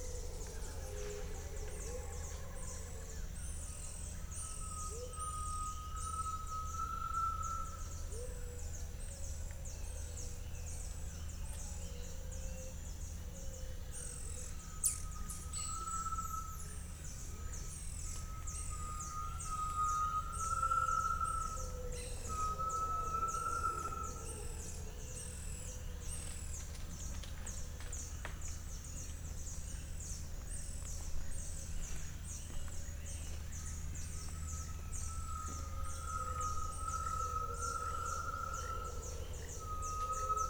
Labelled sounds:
Great Tinamou (Tinamus major)
- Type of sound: song